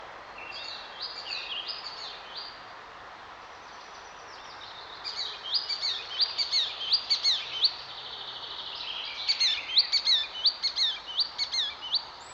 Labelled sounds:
Green Sandpiper (Tringa ochropus)
- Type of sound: "Todoit", flight call, song
- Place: Hov, Uppsala, Uppsala län, Sweden
- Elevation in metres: 30
- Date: 2021-06-20 05:08